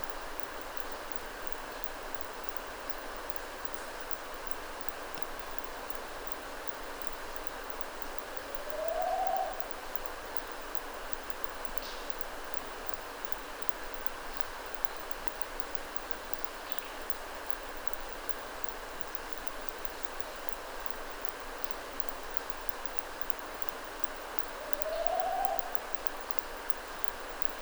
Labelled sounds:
Tawny Owl (Strix aluco)
- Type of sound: call